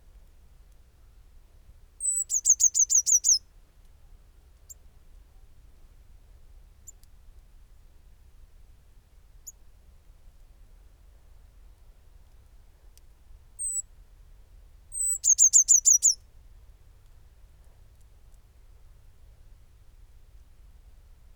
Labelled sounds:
Eurasian Blue Tit (Cyanistes caeruleus)
- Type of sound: call